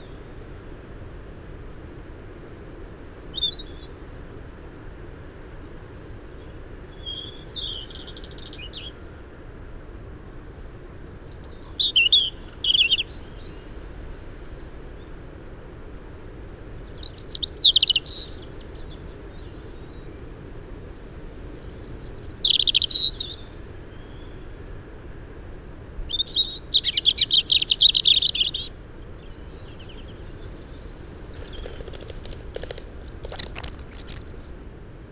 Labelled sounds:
European Robin (Erithacus rubecula)
- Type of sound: song